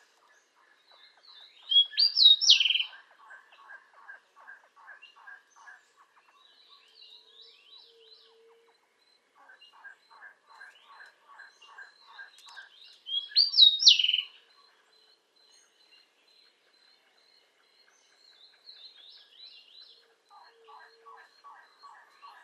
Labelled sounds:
Happy Wren (Pheugopedius felix)
- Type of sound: song